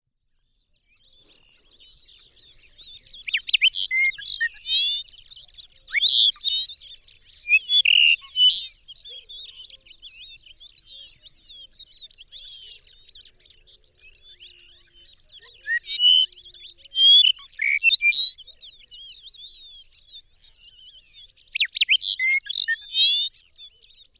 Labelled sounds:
Dupont's Lark (Chersophilus duponti)
- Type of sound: song
- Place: Tierra de Sepúlveda (near Carrascal del Río), Segovia, Castilla y León, Spain
- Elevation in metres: 1000
- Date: 2023-05-18 06:00